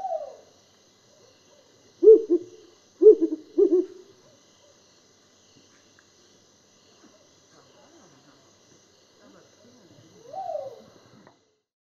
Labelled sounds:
African Wood Owl (Strix woodfordii)
- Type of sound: song